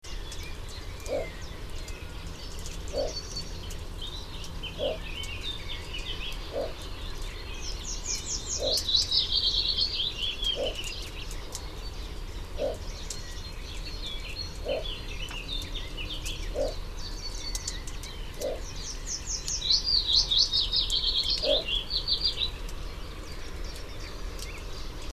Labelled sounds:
Little Bittern (Ixobrychus minutus)
- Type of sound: song
- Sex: male
- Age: adult
- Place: Rëmerschen, Réimech, Distrikt Gréiwemaacher, Luxembourg
- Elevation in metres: 150
- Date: 2003-05-04 09:00